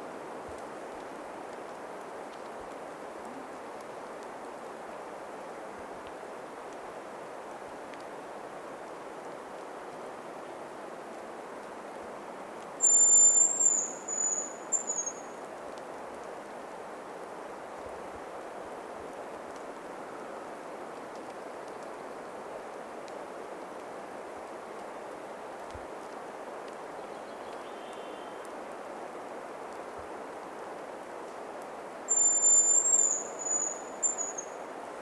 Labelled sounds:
Hazel Grouse (Tetrastes bonasia)
- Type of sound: song